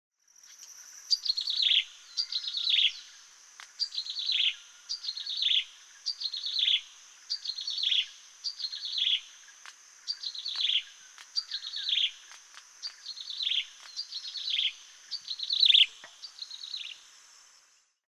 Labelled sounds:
Yellow-bellied Prinia (Prinia flaviventris)
- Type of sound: song
- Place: Deremakot forest reserve, Sabah, Borneo, Malaysia
- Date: 2017-02-09 09:00